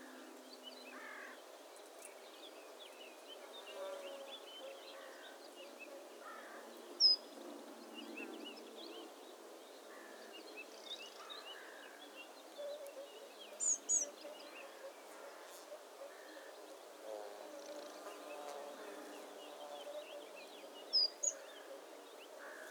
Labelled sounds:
Coal Tit (Periparus ater)